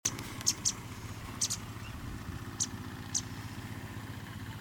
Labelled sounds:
Paddyfield Pipit (Anthus rufulus)
- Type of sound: call
- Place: saldi pond, India
- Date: 2012-10-03